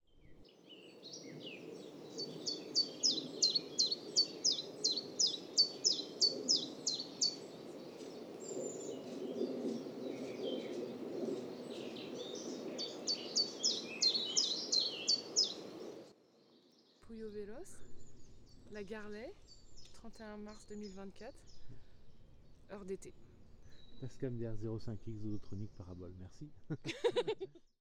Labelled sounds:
Common Chiffchaff (Phylloscopus collybita)
- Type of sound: song
- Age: adult
- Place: Arrondissement de Vannes (near Peillac), Morbihan, Brittany, France
- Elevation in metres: 10
- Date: 2024-03-31 15:43
- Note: Formation sur la bioacoustique avec l'association Animal Debout, Rennes (35), France - Training about bioacoustic, with the NGO Animal Debout, Rennes (35), Brittany, France. With an announcement